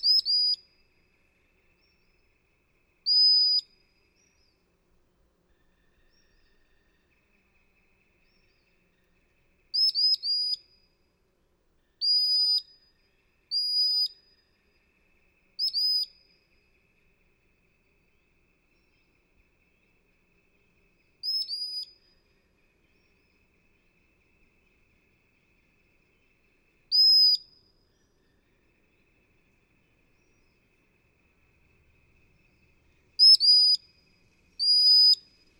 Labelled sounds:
Common Sandpiper (Actitis hypoleucos)
- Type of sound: alarm call